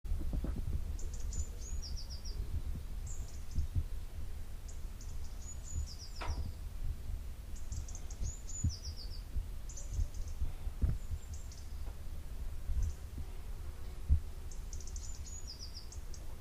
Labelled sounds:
Eurasian Blue Tit (Cyanistes caeruleus)
- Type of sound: song
- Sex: male
- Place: castillo de las guardas, sevilla, andalucía, Spain
- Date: 2014-10-03
- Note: Mediterranean forest with Quercus Ilex, Olea Europaea and bush of Genista, Cytisus ant another species. Bosque mediterráneo principalmente de encinas y olivos con matorral de retama, aulaga y otras especies